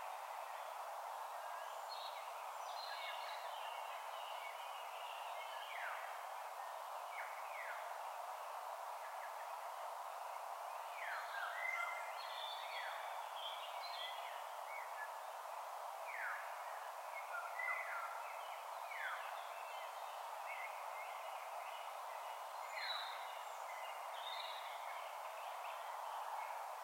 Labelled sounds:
Eurasian Golden Oriole (Oriolus oriolus)
- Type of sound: song